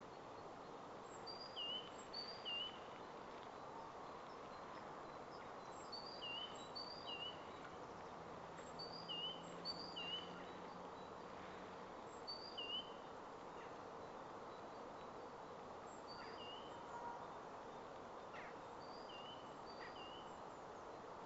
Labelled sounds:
Great Tit (Parus major)
- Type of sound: song
- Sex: male
- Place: Russian Federation Cheboksary, gorod Cheboksary, Chuvashia, Russian Federation
- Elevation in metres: 180
- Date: 2013-03-23 10:00